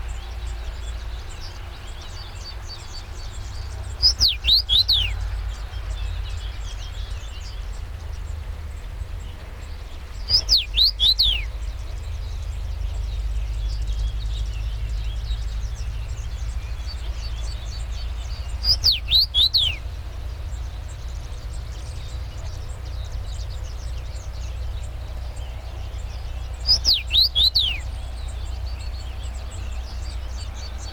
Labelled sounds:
Common Rosefinch (Carpodacus erythrinus)
- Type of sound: song